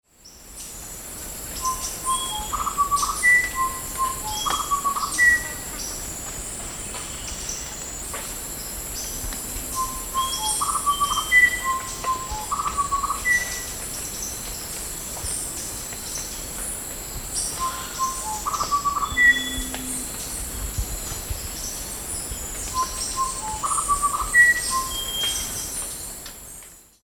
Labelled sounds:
Song Wren (Cyphorhinus phaeocephalus)
- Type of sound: song
- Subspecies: phaeocephalus
- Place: Esmeraldas: Playa de Oro, village and vicinity, Río Santiago, Ecuador
- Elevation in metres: 150
- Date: 1997-05-01